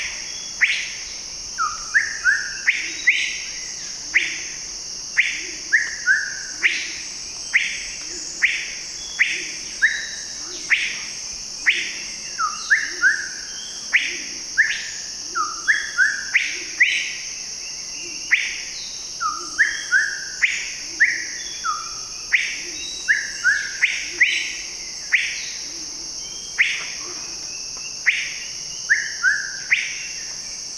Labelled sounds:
Philippine Fairy-bluebird (Irena cyanogastra)
- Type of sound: song
- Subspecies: ellae
- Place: Rajah Sikatuna NP, Bohol, Philippines
- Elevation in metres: 380
- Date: 2014-03-18 07:15